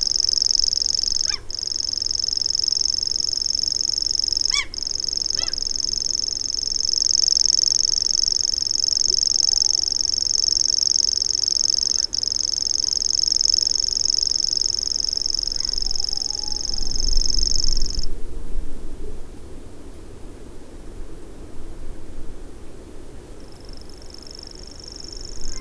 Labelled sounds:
Common Grasshopper Warbler (Locustella naevia)
- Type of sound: song